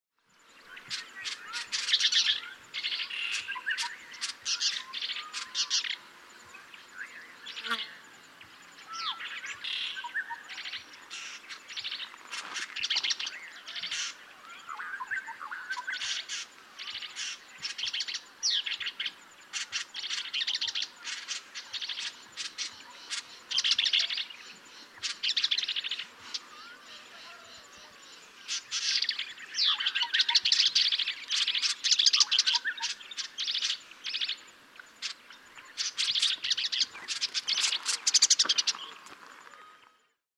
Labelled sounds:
Rattling Cisticola (Cisticola chiniana)
- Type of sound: song
- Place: Negele - Yabello road, Ethiopia
- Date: 2015-12-14 16:30